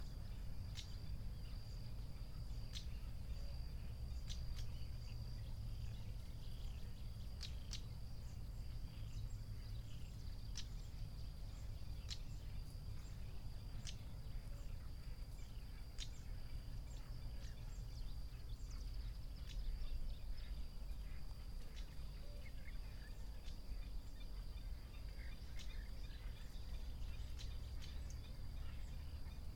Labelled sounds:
European Stonechat (Saxicola rubicola)
- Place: Pla de Mallorca (near Can Picafort), Illes Balears, Illes Balears, Spain
- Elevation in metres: 0
- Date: 2022-06-07 09:00